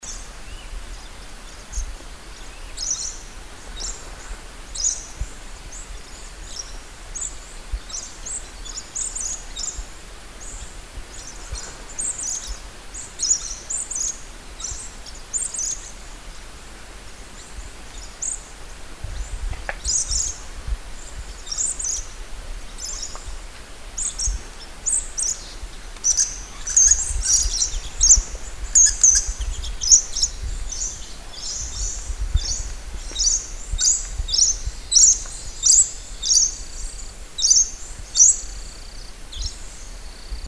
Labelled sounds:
Goldie's Lorikeet (Glossoptilus goldiei)
- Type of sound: Call
- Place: Yabohema, Baliem Valley, Papua, Indonesia
- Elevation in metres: 2800
- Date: 2008-08-12